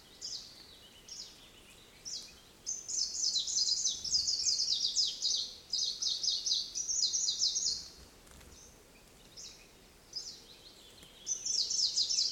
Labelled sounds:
Greenish Warbler (Phylloscopus trochiloides)
- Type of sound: song